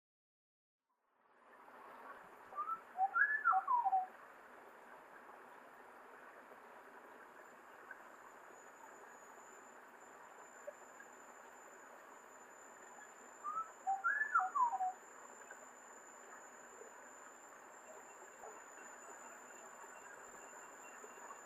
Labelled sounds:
Black-bellied Wren (Pheugopedius fasciatoventris)
- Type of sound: song
- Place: Reserva Natural la Primavera, Ibagué, Tolima, Colombia
- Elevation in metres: 1100
- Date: 2017-06-09 2:33